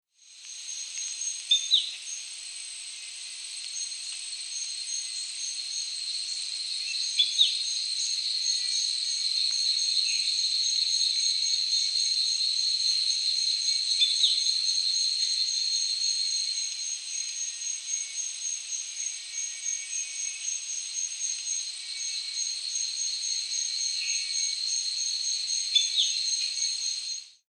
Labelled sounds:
Striolated Manakin (Machaeropterus striolatus)
- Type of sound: call
- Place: RNA El Paujil, Santander, Colombia
- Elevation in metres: 310
- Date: 2011-02-02 15:30